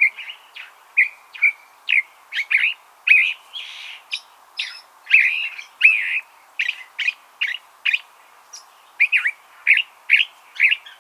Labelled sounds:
California Thrasher (Toxostoma redivivum)
- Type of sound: song